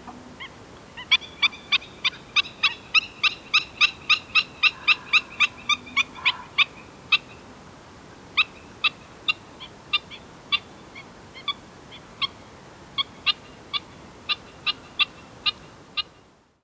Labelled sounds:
Black-winged Stilt (Himantopus himantopus)